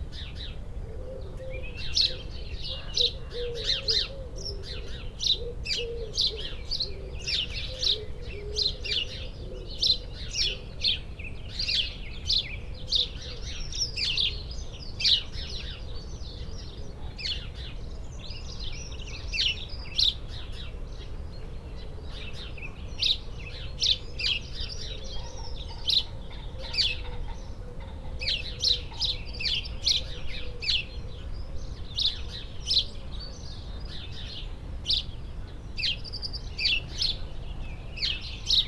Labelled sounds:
House Sparrow (Passer domesticus)
- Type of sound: call